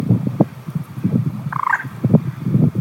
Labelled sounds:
Common Moorhen (Gallinula chloropus)
- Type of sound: call
- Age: adult
- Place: Scretan Burn, Highland Council, Scotland, United Kingdom
- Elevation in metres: 40
- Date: 2020-04-28 19:00